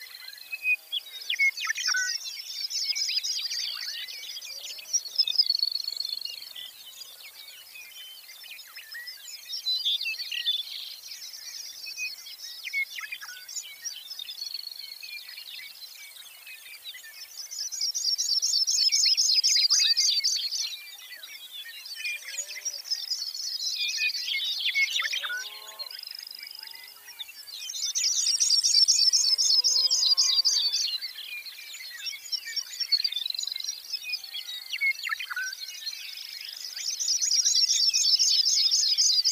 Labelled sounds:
Sprague's Pipit (Anthus spragueii)
- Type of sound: flight song